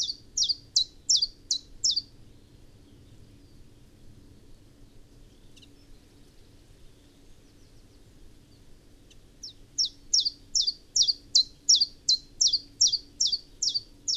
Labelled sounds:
Common Chiffchaff (Phylloscopus collybita)
- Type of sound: song